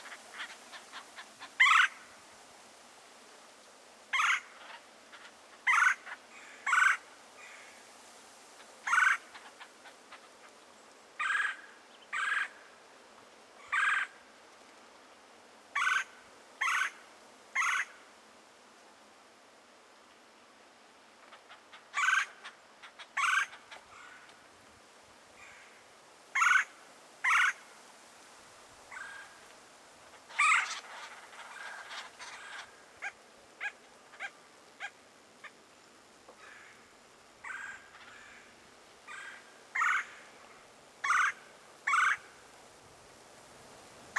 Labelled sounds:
Red-bellied Woodpecker (Melanerpes carolinus)